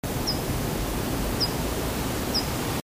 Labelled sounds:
Tree Pipit (Anthus trivialis)
- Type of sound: alarm call
- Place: Orekhovo-Borisovo Yuzhnoye (near Moskva), Moskva, Moscow, Russian Federation
- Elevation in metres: 150
- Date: 2019-07-30 14:30
- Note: The pipit was sitting on the wire next to a female Kestrel